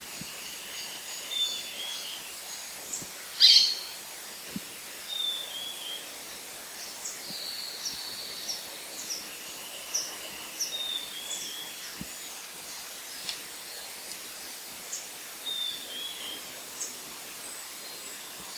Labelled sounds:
Southern Beardless Tyrannulet (Camptostoma obsoletum)
- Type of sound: song
- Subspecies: flaviventre
- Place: Ciudad del Saber, Panama
- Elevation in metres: 30
- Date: 2015-03-26 07:00